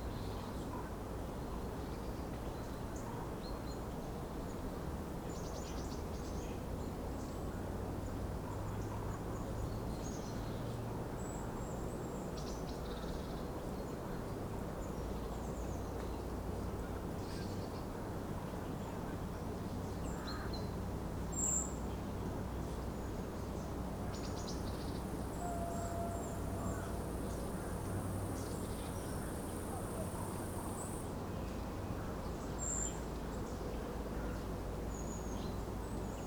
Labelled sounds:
Eurasian Treecreeper (Certhia familiaris)
- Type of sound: call